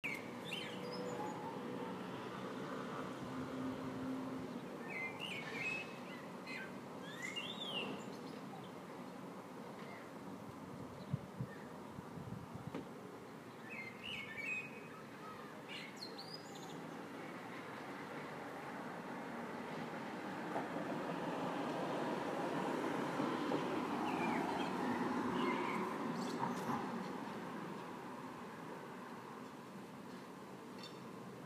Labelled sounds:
Common Blackbird (Turdus merula)
- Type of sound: call, song
- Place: El Vallès Occidental (near Sant Cugat del Vallès), Barcelona, Catalunya, Spain
- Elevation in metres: 160
- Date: 2017-07-24 20:30
- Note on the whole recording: Another recording of the bird singing near my home. Always sing the same song and some times in night too